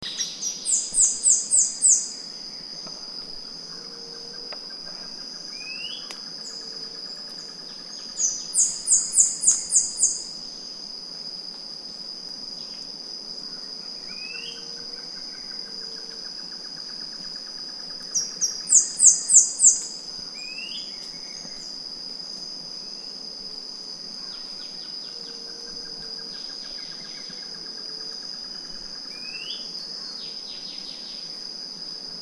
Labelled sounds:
Saffron-billed Sparrow (Arremon flavirostris)
- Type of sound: song
- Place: Barra Bonita, São Paulo, Barra Bonita, São Paulo, Brazil
- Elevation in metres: 500
- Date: 2016-12-13 07:00
- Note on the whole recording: FCF1840 - Fonoteca Casa da Floresta